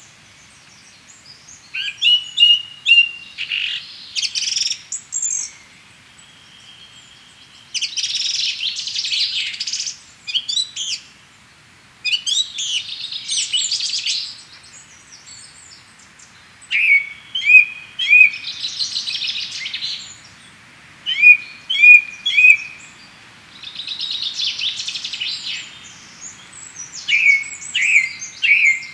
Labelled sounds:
Song Thrush (Turdus philomelos)
- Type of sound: song